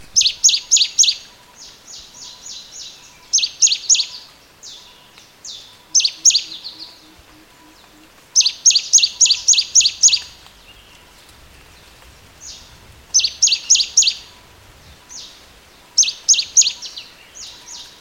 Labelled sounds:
Rufescent Prinia (Prinia rufescens)
- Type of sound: call, song
- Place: Sabsadao Station, Thablan National Park, Thailand
- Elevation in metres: 280
- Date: 2014-03-11 09:00
- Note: Two or three birds in grasses, in low stature secondary forest, east of ranger station